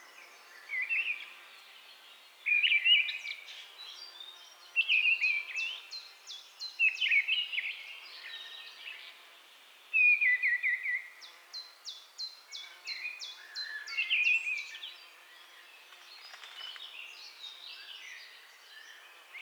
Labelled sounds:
Mistle Thrush (Turdus viscivorus)
- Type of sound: song